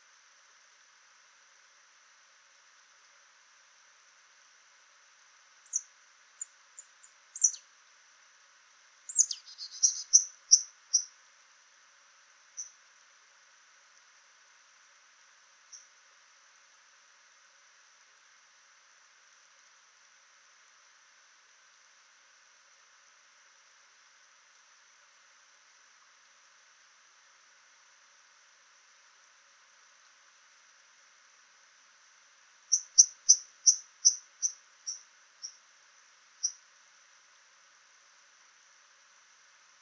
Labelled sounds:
White-throated Dipper (Cinclus cinclus)